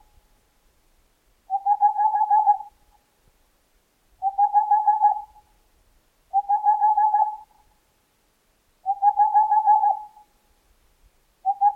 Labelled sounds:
Boreal Owl (Aegolius funereus)
- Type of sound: song